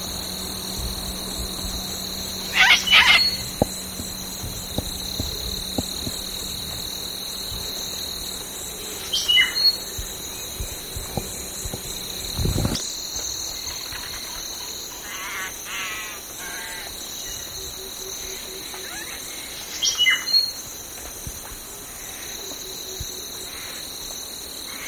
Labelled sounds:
Black Thicket Fantail (Rhipidura maculipectus)
- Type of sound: song